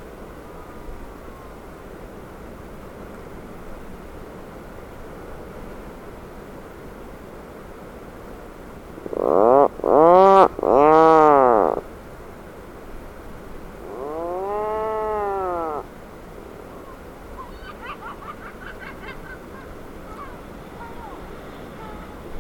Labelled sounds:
Atlantic Puffin (Fratercula arctica)
- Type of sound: call